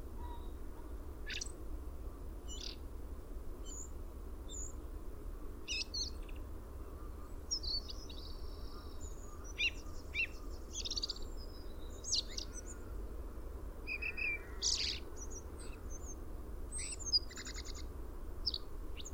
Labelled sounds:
Common Blackbird (Turdus merula)